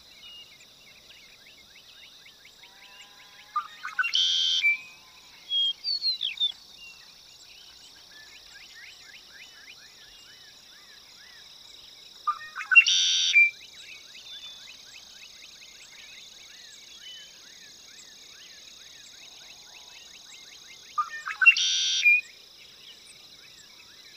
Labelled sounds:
Red-winged Blackbird (Agelaius phoeniceus)